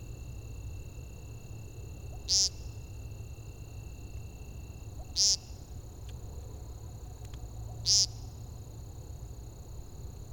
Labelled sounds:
American Woodcock (Scolopax minor)
- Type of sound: call